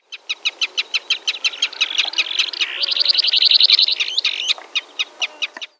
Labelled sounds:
Broad-billed Sandpiper (Calidris falcinellus)
- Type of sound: song
- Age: adult
- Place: Kautokeino kommune, Finnmark, Norway
- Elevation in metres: 320
- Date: 2021-07-03 04:30